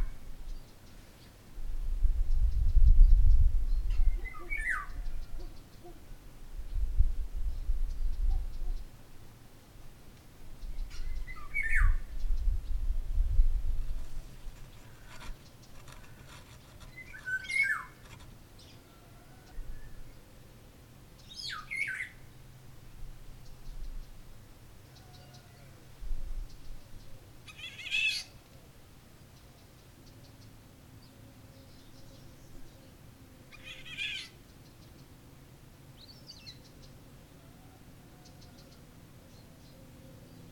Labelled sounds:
Eurasian Golden Oriole (Oriolus oriolus)
- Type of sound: song